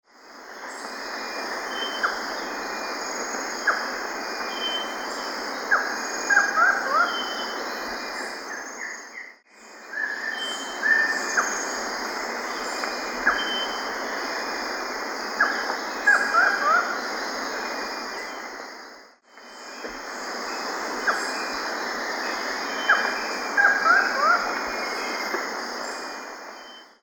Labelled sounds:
Plumbeous Forest Falcon (Micrastur plumbeus)
- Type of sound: song
- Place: Esmeraldas: Awacachi Biological Corridor, Río Tululví area, Ecuador
- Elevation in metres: 320